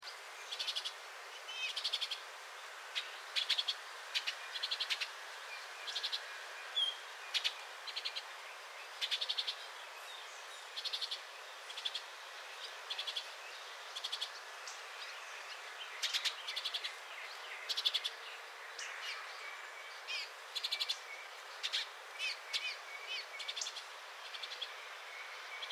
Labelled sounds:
Orchard Oriole (Icterus spurius)
- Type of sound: call
- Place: Huntingdon Valley, PA, United States
- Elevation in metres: 50
- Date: 2010-07-06